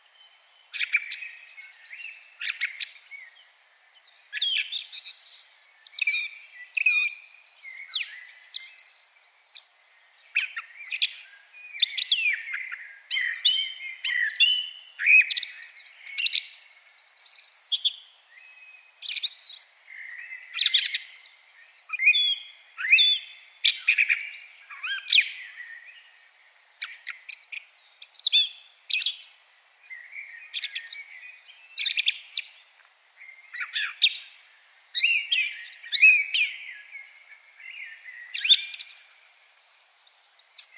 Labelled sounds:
Song Thrush (Turdus philomelos)